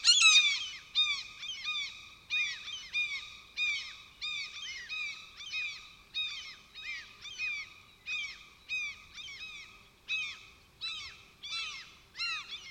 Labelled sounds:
Common Gull (Larus canus)